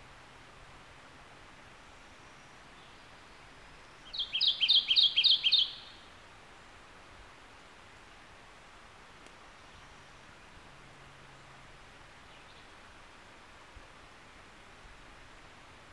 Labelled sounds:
Kentucky Warbler (Geothlypis formosa)
- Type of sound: song